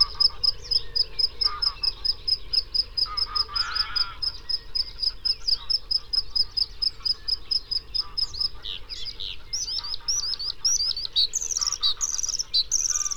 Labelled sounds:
Bluethroat (Luscinia svecica)
- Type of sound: song